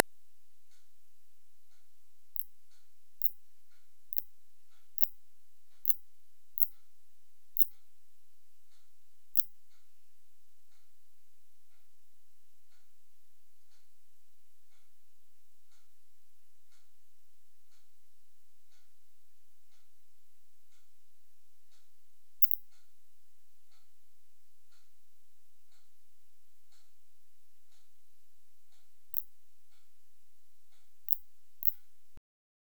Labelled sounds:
Mediterranean Katydid (Phaneroptera nana)
- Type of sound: ? calling song
- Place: Baden-Württemberg, Heidelberg, 28 vii 2018, coll. Martina Heller, location:, Germany
- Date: 2018-08-01 03:30